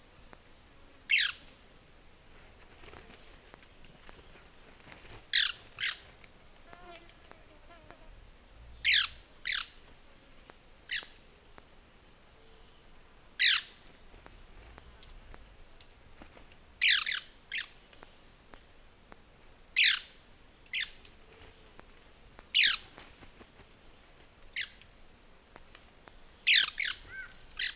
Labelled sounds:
White-bearded Manakin (Manacus manacus)
- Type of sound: call